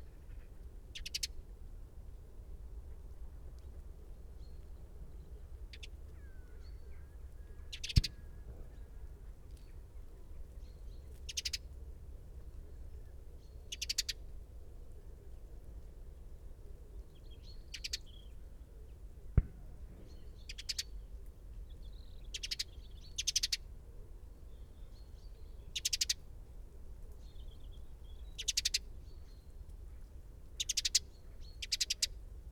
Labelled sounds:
Eurasian Tree Sparrow (Passer montanus)
- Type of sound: call